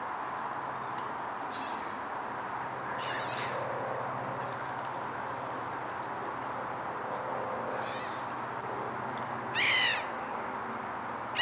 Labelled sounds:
Black-headed Gull (Chroicocephalus ridibundus)